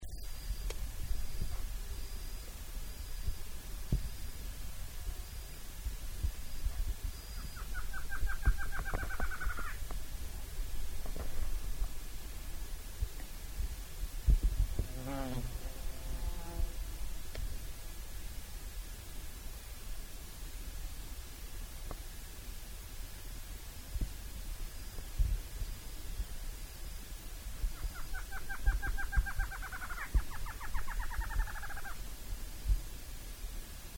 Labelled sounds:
Barred Antshrike (Thamnophilus doliatus)
- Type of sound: song
- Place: FARALLON DE MEDINA, Colombia
- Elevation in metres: 1700
- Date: 2009-09-15 08:00